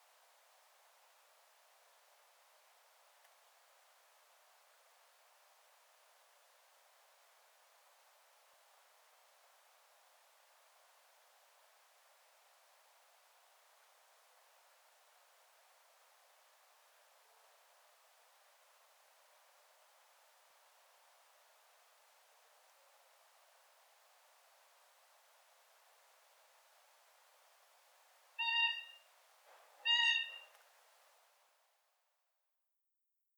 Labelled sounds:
Eurasian Coot (Fulica atra)
- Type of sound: flight call